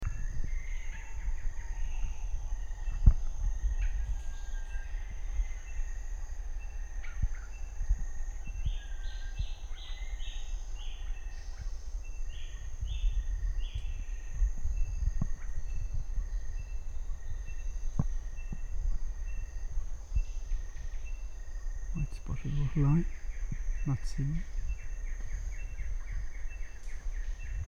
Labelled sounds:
White-spotted Wattle-eye (Platysteira tonsa)